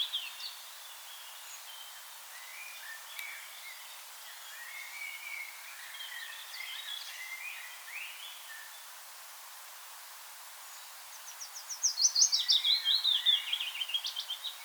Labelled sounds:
Willow Warbler (Phylloscopus trochilus)
- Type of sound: song